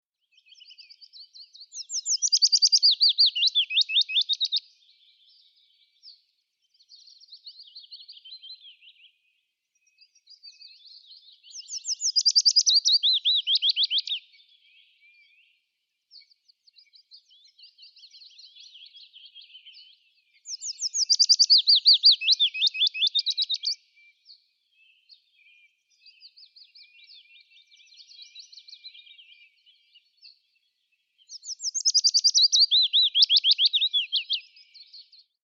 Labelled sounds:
Willow Warbler (Phylloscopus trochilus)
- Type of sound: song
- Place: De Biesbosch, Noord-Brabant, Netherlands
- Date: 2007-04-15 07:50